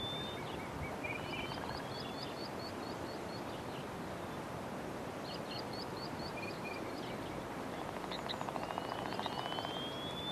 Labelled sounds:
Eastern Clapper Lark (Mirafra fasciolata)
- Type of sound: flight call